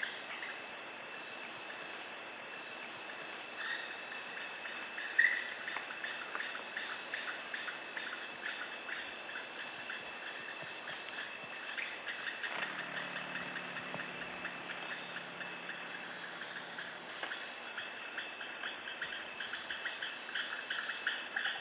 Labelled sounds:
Black-capped Screech Owl (Megascops atricapilla)
- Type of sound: song